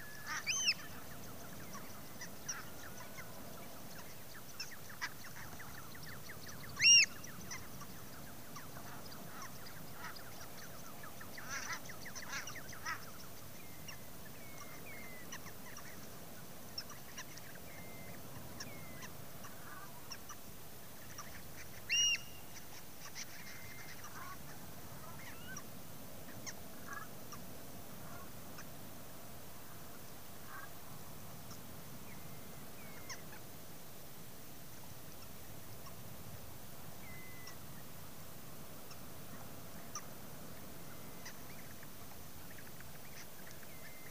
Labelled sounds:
Eurasian Oystercatcher (Haematopus ostralegus)
- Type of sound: nocturnal flight call